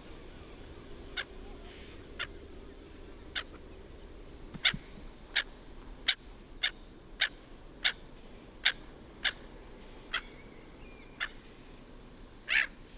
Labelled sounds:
Black-headed Gull (Chroicocephalus ridibundus)
- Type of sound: alarm call